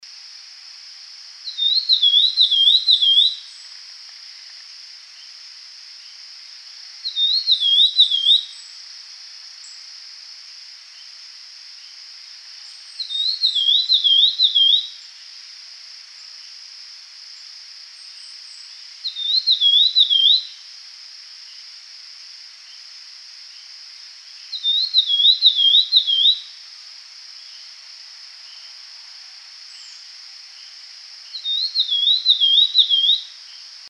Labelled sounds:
Elegant Tit (Pardaliparus elegans)
- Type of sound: song
- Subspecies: visayanus
- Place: Nug-As Forest, Alcoy, Cebu, Central Visayas, Philippines
- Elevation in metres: 750
- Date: 2020-02-29 08:09